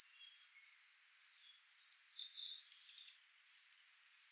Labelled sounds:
Ashy-throated Bush Tanager (Chlorospingus canigularis)
- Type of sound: song
- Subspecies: conspicillatus
- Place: Mindo (near San Carlos), Cantón San Miguel de Los Bancos, Pichincha, Ecuador
- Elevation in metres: 1500
- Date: 2023-08-07 10:30